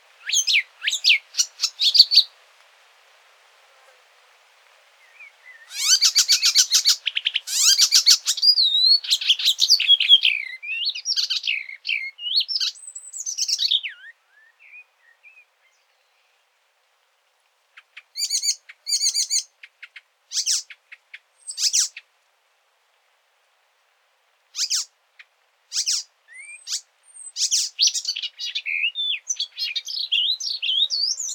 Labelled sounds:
Icterine Warbler (Hippolais icterina)
- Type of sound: song
- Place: Schönbeck, Mecklenburg-Strelitz., Germany
- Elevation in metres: 80
- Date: 2011-06-11 14:00